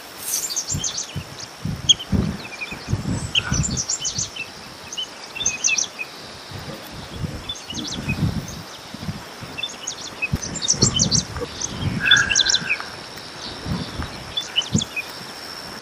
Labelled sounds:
Correndera Pipit (Anthus correndera)
- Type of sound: flight call, song
- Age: adult
- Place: Mostardas, Rio Grande do Sul, Brazil
- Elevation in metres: 10
- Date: 2021-11-09 16:44